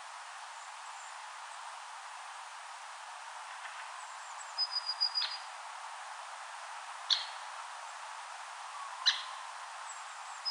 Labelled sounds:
Eurasian Blue Tit (Cyanistes caeruleus)
- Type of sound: call